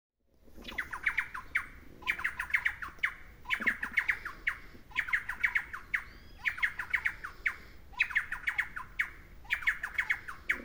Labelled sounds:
Thrush-like Wren (Campylorhynchus turdinus)
- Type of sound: song
- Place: Puerto Olivares, Cordillera, Paraguay
- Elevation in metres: 80
- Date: 2023-07-14 06:30